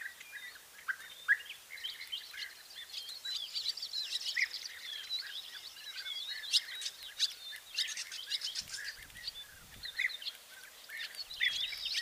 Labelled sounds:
European Bee-eater (Merops apiaster)